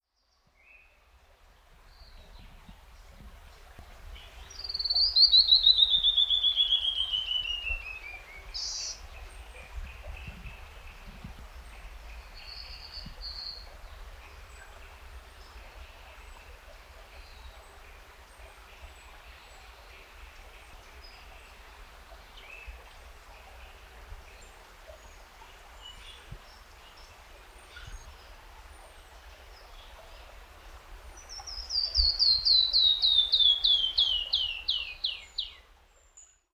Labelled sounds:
Canyon Wren (Catherpes mexicanus)
- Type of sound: song
- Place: South Fork of Cave Creek Canyon, Chiricahua Mountains, Cochise County, Arizona, United States
- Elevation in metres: 1600
- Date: 2018-05-09 06:30
- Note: Never tire of this big song from such a little bird, often found along stream sides